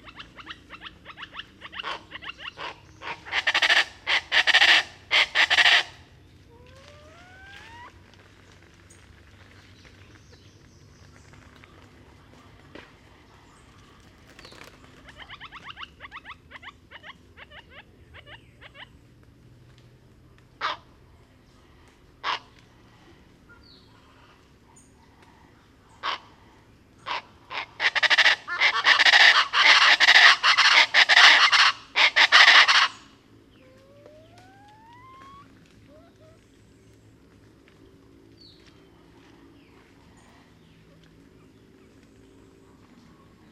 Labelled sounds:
Colombian Chachalaca (Ortalis columbiana)
- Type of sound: song